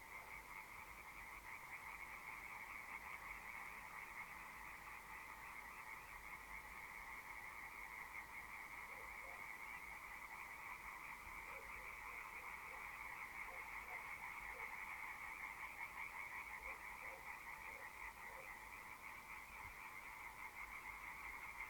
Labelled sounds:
Spotted Crake (Porzana porzana)
- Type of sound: song